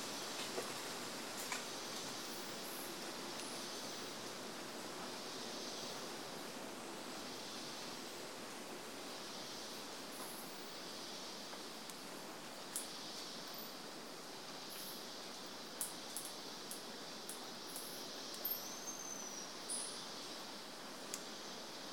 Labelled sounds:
Red-capped Manakin (Ceratopipra mentalis)
- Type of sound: song